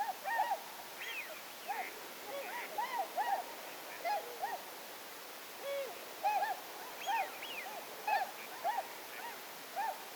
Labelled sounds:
Tundra Swan (Cygnus columbianus)
- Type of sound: nocturnal flight call